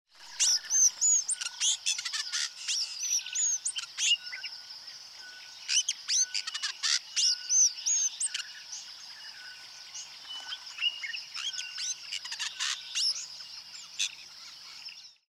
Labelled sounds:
African Grey Flycatcher (Melaenornis microrhynchus)
- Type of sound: call
- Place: Kilimanjaro Golf and Wildlife Estate, Usa River, Arusha, Tanzania
- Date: 2019-11-10 06:00